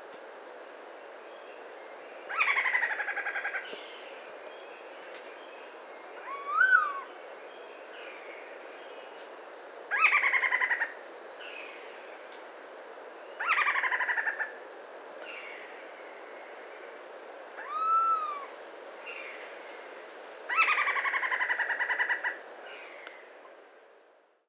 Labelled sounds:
Golden-headed Quetzal (Pharomachrus auriceps)
- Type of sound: call